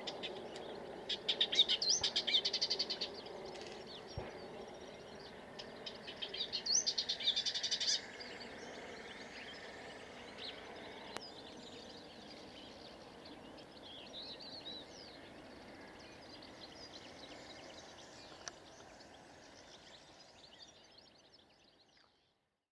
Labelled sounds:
Western Olivaceous Warbler (Iduna opaca)
- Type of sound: song